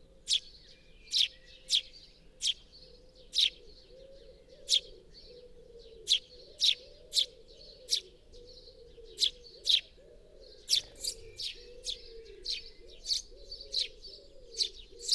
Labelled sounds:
Eurasian Tree Sparrow (Passer montanus)
- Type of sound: call